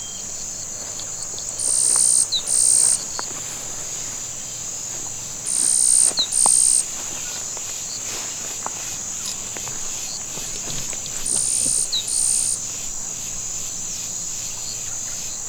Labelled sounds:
Yellow-browed Sparrow (Ammodramus aurifrons)
- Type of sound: song